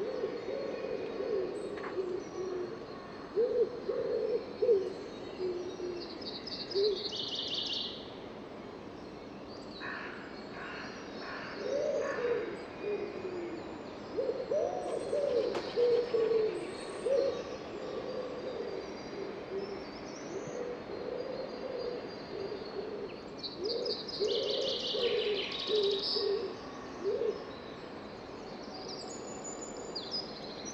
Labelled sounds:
Common Wood Pigeon (Columba palumbus)
- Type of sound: song